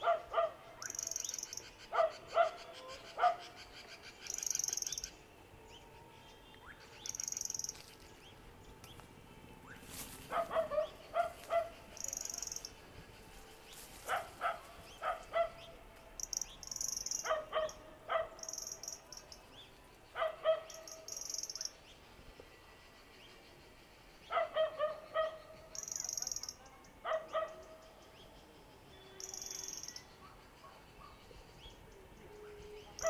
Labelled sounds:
Blue-fronted Redstart (Phoenicurus frontalis)
- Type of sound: call